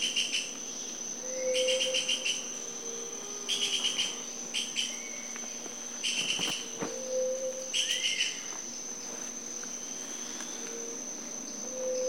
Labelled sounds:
Scale-crested Pygmy Tyrant (Lophotriccus pileatus)
- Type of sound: song
- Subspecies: santaeluciae
- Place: Rio Palenque, Patricia Pilar, Pichincha, Ecuador
- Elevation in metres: 180
- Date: 2017-11-14 09:00